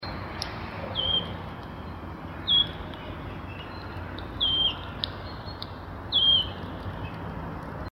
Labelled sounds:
Wood Warbler (Phylloscopus sibilatrix)
- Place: Thessaloniki, Greece
- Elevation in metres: 250
- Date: 2017-05-23 10:00
- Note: Recorded in an open forest of pine trees. North Greece, very close to the town of Thessaloniki